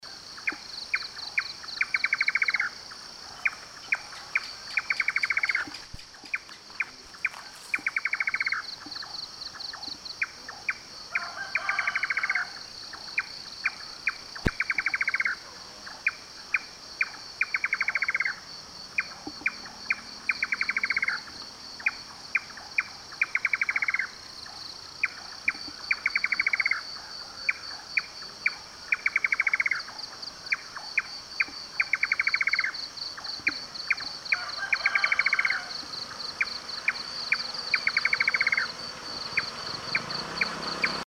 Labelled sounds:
Indian Nightjar (Caprimulgus asiaticus)
- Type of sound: song
- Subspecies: asiaticus
- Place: All Seasons Hill Resort, Kaeng Krachan, Phetchaburi, Thailand
- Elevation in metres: 80
- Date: 2012-12-15 06:05
- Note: Bird calling from backyard of house across the road from the resort. Bird probably on the ground, but was not seen. Motorcycle passing at the end of the recording, domestic chicken in background